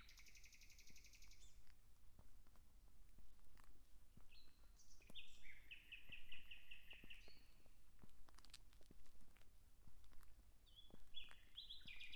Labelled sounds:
Common Nightingale (Luscinia megarhynchos)
- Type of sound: song